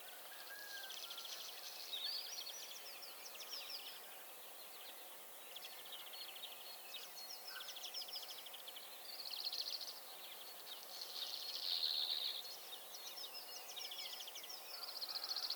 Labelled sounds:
Common Blackbird (Turdus merula)